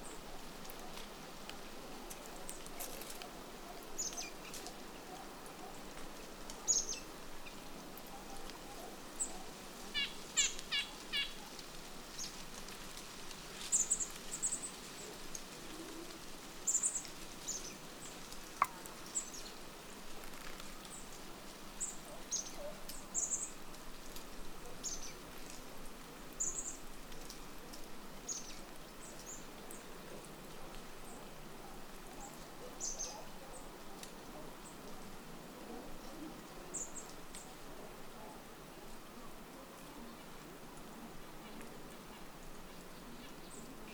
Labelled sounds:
Chestnut-backed Chickadee (Poecile rufescens)
- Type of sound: call